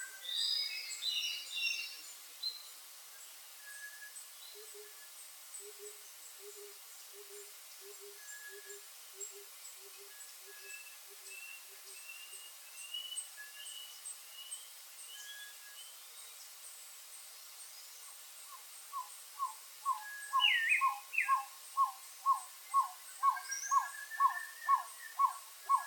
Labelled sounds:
Black-tailed Trogon (Trogon melanurus)
- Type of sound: song